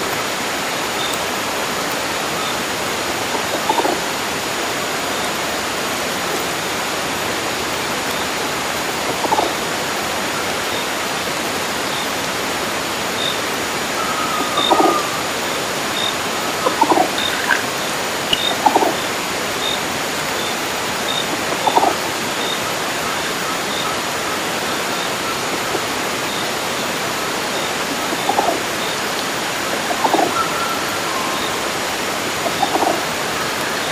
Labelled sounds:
Nacunda Nighthawk (Chordeiles nacunda)
- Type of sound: song